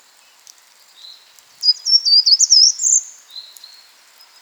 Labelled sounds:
Short-toed Treecreeper (Certhia brachydactyla)
- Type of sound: song
- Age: adult
- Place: Dresden, Saxony, Germany
- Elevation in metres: 120
- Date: 2023-02-19 08:34